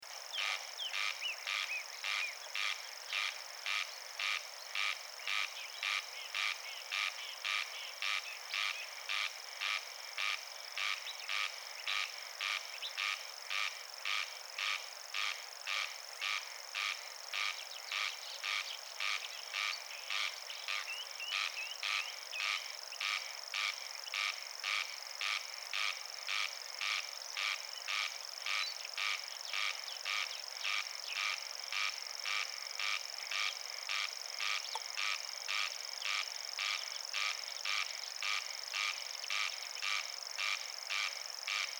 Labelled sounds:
Corn Crake (Crex crex)
- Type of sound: song
- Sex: male
- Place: Janowo, Nidzica County, Warminsko-Mazurskie, Poland
- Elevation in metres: 140
- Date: 2012-06-24 22:00
- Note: Habitat: wet meadows and willow shrubs